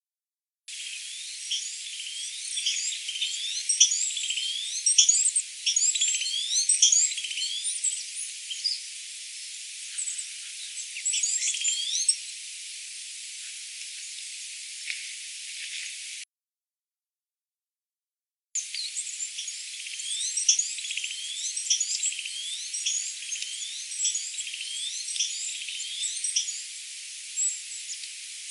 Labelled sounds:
Great Tit (Parus major)